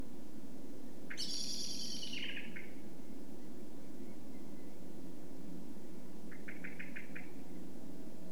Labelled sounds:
Common Blackbird (Turdus merula)
- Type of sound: alarm call
- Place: Beaumont-lès-Valence, Drôme, Auvergne-Rhône-Alpes, France
- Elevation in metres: 150
- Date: 2020-03-28 04:13